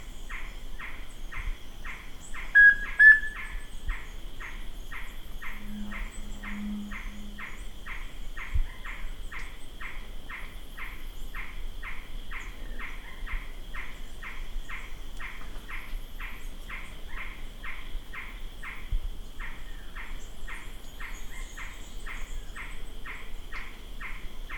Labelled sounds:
Rufous-breasted Antthrush (Formicarius rufipectus)
- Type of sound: song
- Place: Huicungo, Mariscal Cáceres Province, San Martin, Peru
- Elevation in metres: 2200
- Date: 2022-07-15 06:30